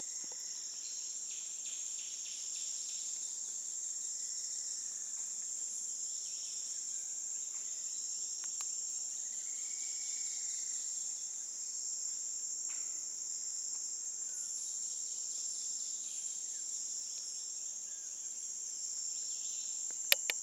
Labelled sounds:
Rufous-tailed Xenops (Microxenops milleri)
- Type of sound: song
- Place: Cabo Frio, Amazonas, Brazil
- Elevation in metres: 140
- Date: 2018-06-30 07:31